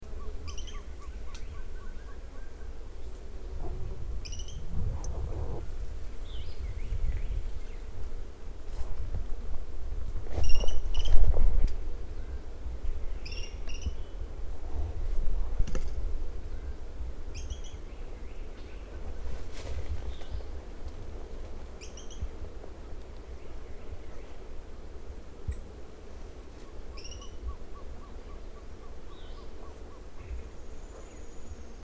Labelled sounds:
Drab-breasted Bamboo Tyrant (Hemitriccus diops)
- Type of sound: song
- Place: Forestal Belga (Cruce Caballero), San Pedro, Misiones, Argentina
- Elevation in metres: 420
- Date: 2019-10-11 10:00